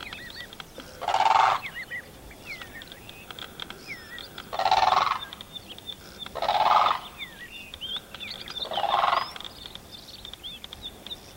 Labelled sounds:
Blue Crane (Grus paradisea)
- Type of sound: flight call
- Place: Somerset East, Western District, Eastern Cape, South Africa
- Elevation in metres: 550
- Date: 2014-10-18 12:00
- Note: Two pairs of Blue cranes calling while in flight